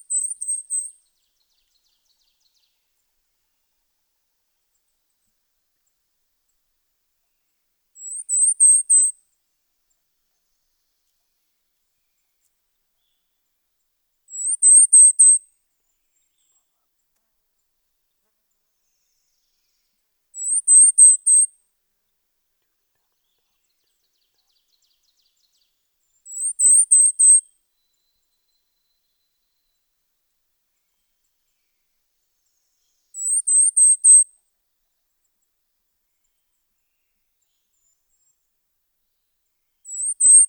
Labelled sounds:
Cape May Warbler (Setophaga tigrina)
- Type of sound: song